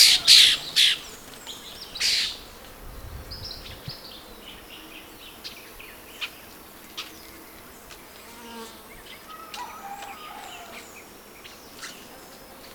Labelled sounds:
Palmchat (Dulus dominicus)
- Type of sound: flight call